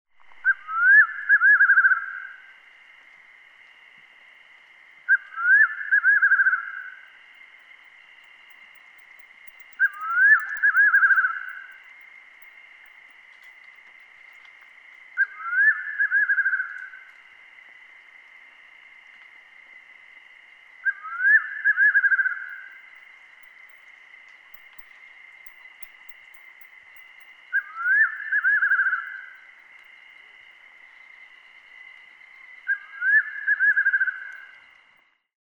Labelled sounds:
Fiery-necked Nightjar (Caprimulgus pectoralis)
- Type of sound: song
- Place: Mutinondo Wilderness area, Northern Province, Zambia
- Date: 2016-09-14 18:30